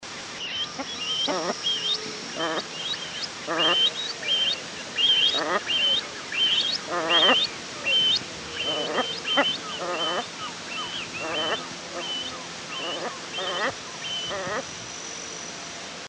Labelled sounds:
Orinoco Goose (Neochen jubata)
- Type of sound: flight call
- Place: Rio Araguaia, Parque Estadual do Cantão, Pium, Tocantins, Brazil
- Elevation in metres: 165
- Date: 1999-09-27 7:10
- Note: DCB 287-4